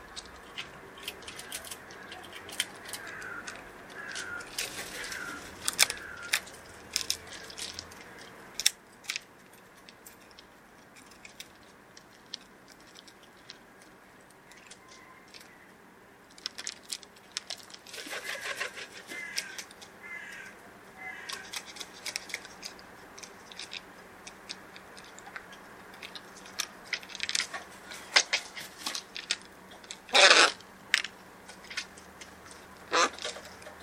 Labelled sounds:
Hooded Crow (Corvus cornix)